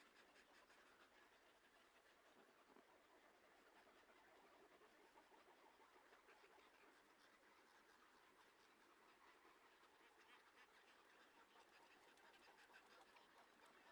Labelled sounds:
Antarctic Petrel (Thalassoica antarctica)